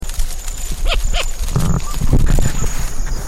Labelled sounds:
Short-eared Owl (Asio flammeus)
- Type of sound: song
- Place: Cristalina, Goiás, Brazil
- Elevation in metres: 980
- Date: 2009-09-19 18:30
- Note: Asio flammeus atacando coruja(Tyto alba) que invadiu sua área - corrégo Cristal, área úmida de encosta degradada com pastagem(Brachiaria decumbens) para gado